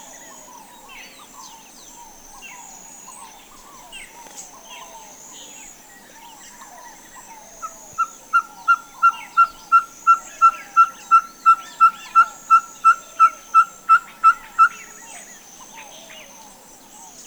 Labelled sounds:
Ferruginous Pygmy Owl (Glaucidium brasilianum)
- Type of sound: canto